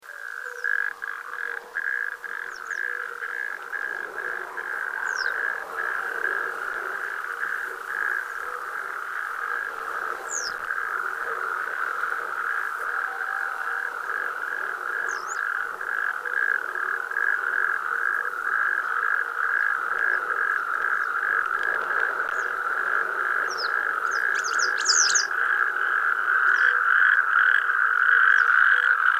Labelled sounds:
Western Yellow Wagtail (Motacilla flava)
- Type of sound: song and call of aggression
- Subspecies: thunbergi
- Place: Mining subsidence by village Nadrybie-Wieś (zapadlisko kopalniane koło Nadrybia-Wiesi), Poland
- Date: 2012-05-29 10:53